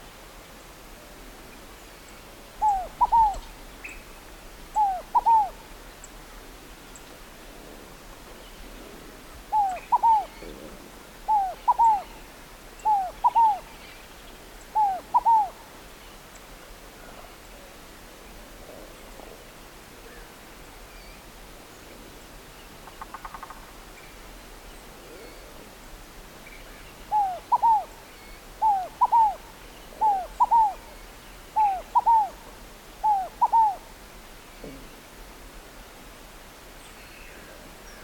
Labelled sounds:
Scaled Dove (Columbina squammata)
- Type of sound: song
- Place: El Carmen Rivero Torrez (near El Carmen Rivero Tórrez), German Busch, Santa Cruz Department, Bolivia
- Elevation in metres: 140
- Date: 2022-06-30 06:40